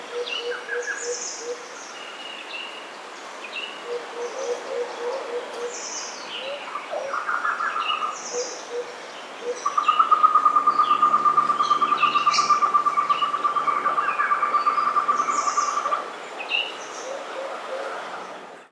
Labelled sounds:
Black Laughingthrush (Melanocichla lugubris)
- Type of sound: call, song
- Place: Bukit Fraser, border of Pahang and Selangor, Malaysia
- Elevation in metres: 1000
- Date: 2013-07-24 09:00